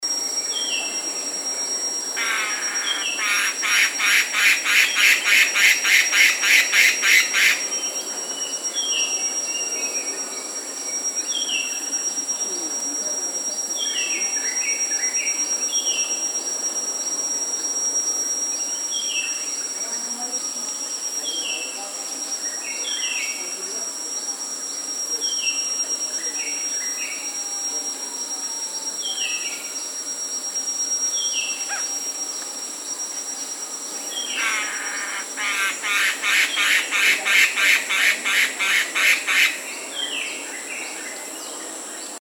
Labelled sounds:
Black-and-red Broadbill (Cymbirhynchus macrorhynchos)
- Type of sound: song
- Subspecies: macrorhynchos
- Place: Rainforest Discovery Center, Sepilok, Sabah, Borneo, Malaysia
- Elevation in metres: 20
- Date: 2014-04-03 10:07